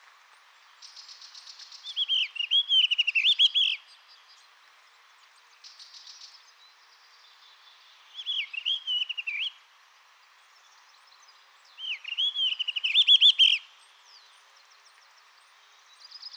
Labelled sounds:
Blue Rock Thrush (Monticola solitarius)
- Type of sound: song
- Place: Arrondissement de Prades (near Vinça), Pyrénées-Orientales, Occitanie, France
- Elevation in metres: 340
- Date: 2021-04-01 08:27